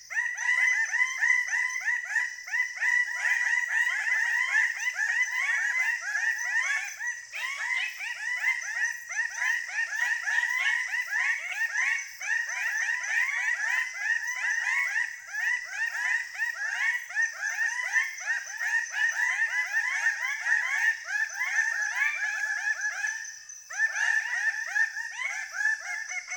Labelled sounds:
Red Bird-of-paradise (Paradisaea rubra)
- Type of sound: song